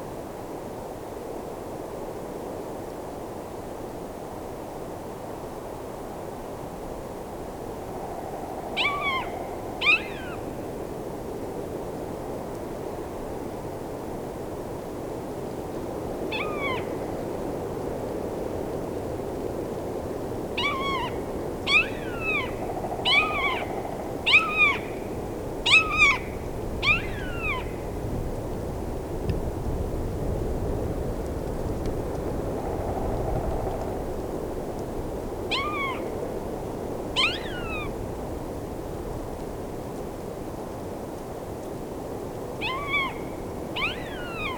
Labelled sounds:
Siberian Jay (Perisoreus infaustus)